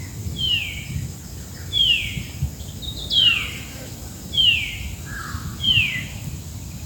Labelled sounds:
Varied Triller (Lalage leucomela)
- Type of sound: song
- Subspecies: rufiventris
- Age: adult
- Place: Knuckey Lagoon, Litchfield Municipality, Northern Territory, Australia
- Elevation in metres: 30
- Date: 2022-01-22 15:34